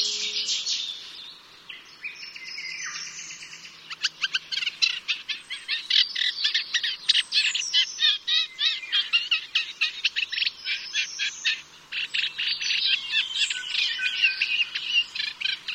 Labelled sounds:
African Reed Warbler (Acrocephalus baeticatus)
- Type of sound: song